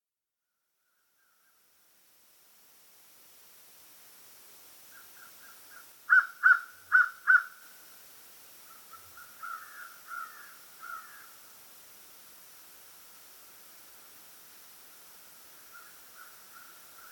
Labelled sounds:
American Crow (Corvus brachyrhynchos)
- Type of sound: call
- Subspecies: paulus
- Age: adult
- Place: Skidaway Island, Chatham County, GA USA, United States
- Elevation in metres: 0
- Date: 2020-06-14 07:00
- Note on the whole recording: Trying to capture all the vocalizations of crows might fill a full page of XC. This one, in my garden, used a precise four call sequence for over two minutes. The intervals between the series of calls varied only slightly. There is only a little noise reduction applied here to reduce the hiss of the AudioMoth, and normalization to -09